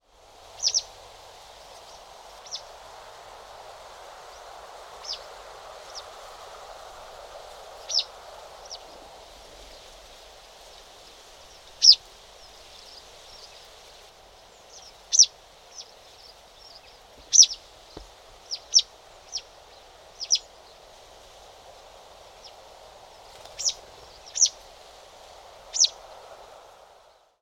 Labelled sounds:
Citrine Wagtail (Motacilla citreola)
- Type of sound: call
- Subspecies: citreola
- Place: Mankhan, Khovd, Mongolia
- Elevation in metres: 1300
- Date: 2022-09-05 09:00